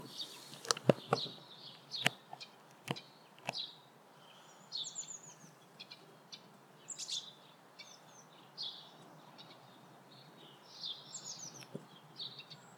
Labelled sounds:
House Sparrow (Passer domesticus)
- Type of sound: call
- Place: Bobingen / Schwettinger -in Bayern, Germany
- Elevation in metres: 516
- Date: 2022-02-04